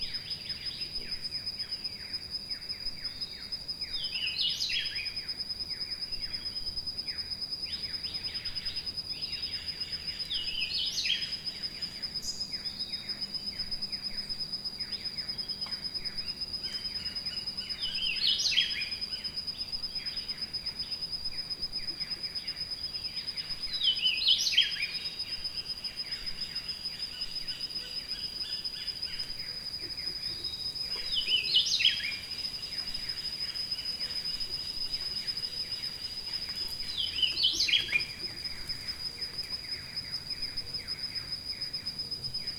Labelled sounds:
Speckle-breasted Wren (Pheugopedius sclateri)